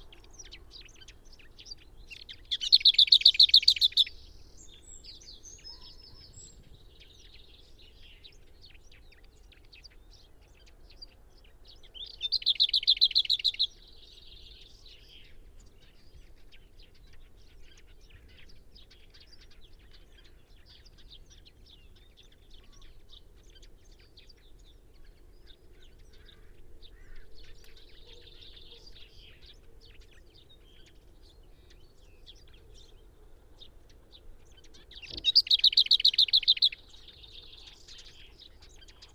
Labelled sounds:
Lesser Whitethroat (Curruca curruca)